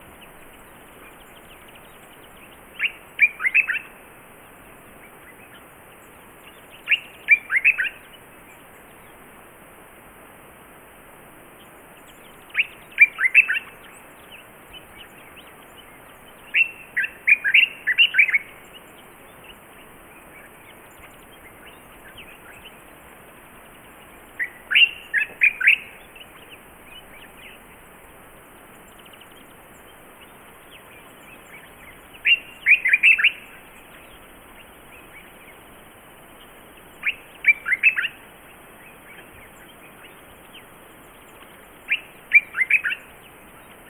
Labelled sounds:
Dark-capped Bulbul (Pycnonotus tricolor)
- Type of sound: song
- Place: Banda-cottage, forest edge, agricultur landscape, Mafwemiro forest, Mpwapwa, Dodoma Region, Tanzania
- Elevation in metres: 1864
- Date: 2019-06-18 06:29
- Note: Volume increase applied using Audacity. Also, applied a an aggressive Stop band filter